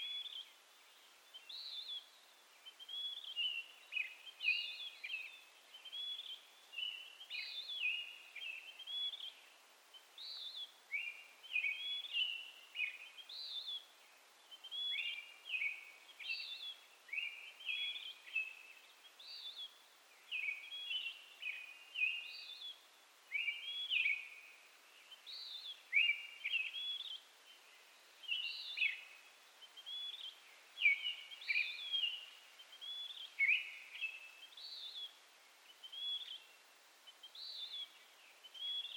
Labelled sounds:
American Robin (Turdus migratorius)
- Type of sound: song